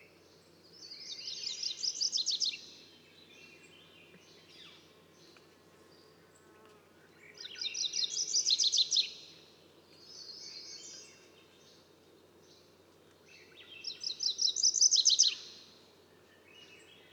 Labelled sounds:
MacGillivray's Warbler (Geothlypis tolmiei)
- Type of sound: song
- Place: Domano Park, Canada
- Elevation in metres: 600
- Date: 2022-07-07 08:00